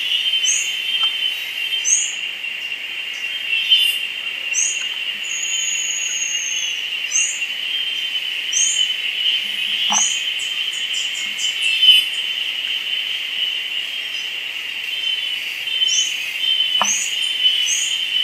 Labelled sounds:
Flame-crested Tanager (Loriotus cristatus)
- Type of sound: call
- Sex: male
- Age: adult
- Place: Taquaral de Goiás, Taquaral de Goiás, Goiás, Brazil
- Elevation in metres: 750
- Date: 2021-10-21 9:32